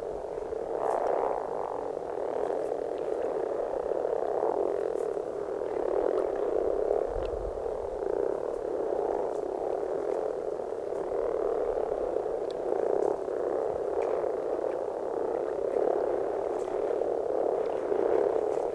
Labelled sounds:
Common Frog (Rana temporaria)
- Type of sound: advertisement call